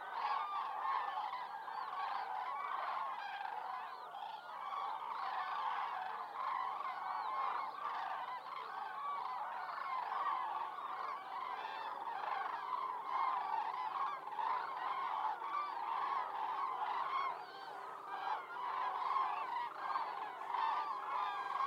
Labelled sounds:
Common Crane (Grus grus)